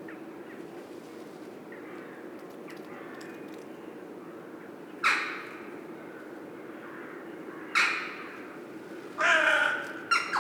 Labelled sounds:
Western Jackdaw (Coloeus monedula)
- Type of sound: call